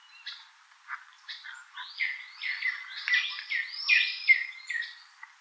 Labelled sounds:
Cinnamon-vented Piha (Lipaugus lanioides)
- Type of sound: song
- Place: PE Intervales, Ribeirao Grande-SP, São Paulo, Brazil
- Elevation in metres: 950
- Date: 2023-03-11 09:45